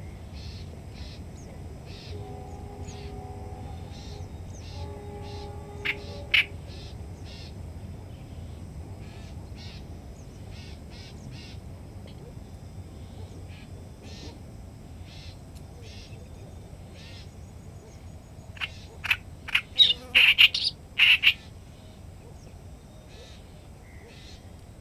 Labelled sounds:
Clamorous Reed Warbler (Acrocephalus stentoreus)
- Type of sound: call